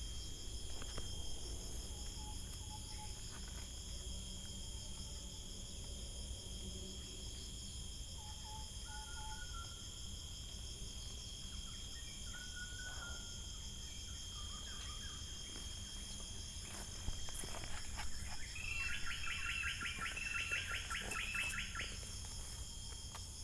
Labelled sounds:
Greater Racket-tailed Drongo (Dicrurus paradiseus)
- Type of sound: song